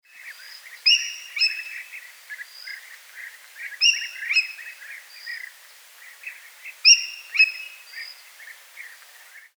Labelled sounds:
Pale-billed Hornbill (Lophoceros pallidirostris)
- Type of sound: call
- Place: Kasanka National Park, Zambia
- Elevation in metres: 1200
- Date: 2020-04-04